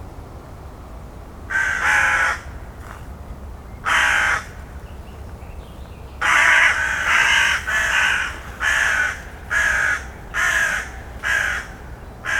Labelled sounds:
Hooded Crow (Corvus cornix)
- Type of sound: alarm call